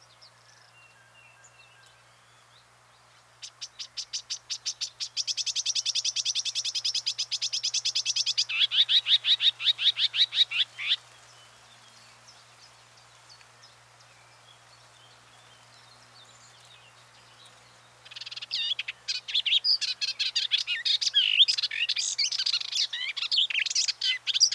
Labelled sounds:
Melodious Warbler (Hippolais polyglotta)
- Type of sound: song